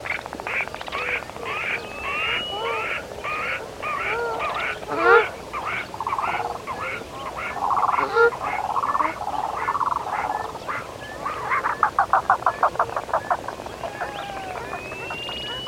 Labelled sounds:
Northern Black Korhaan (Afrotis afraoides)
- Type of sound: call
- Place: Emthanjeni Local Municipality, Bo-Karoo, Northern Cape, South Africa
- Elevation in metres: 1300
- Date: 2020-10-15 06:00